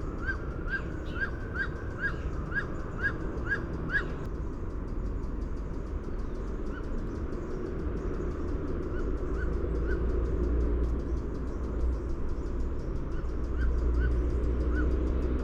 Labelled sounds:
Andean Guan (Penelope montagnii)
- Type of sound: alarm call